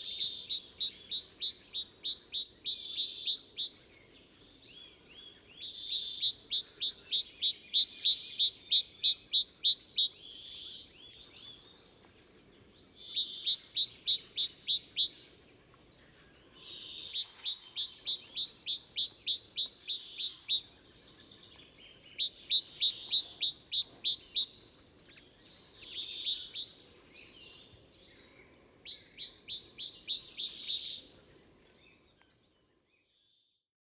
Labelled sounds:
Great Tit (Parus major)
- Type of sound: song